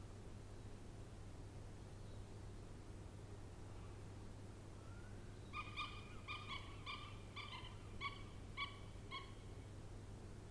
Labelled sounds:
Common Moorhen (Gallinula chloropus)
- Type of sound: flight call, nocturnal flight call
- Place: Filey, North Yorkshire, England, United Kingdom
- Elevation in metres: 40
- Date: 2020-06-18 01:55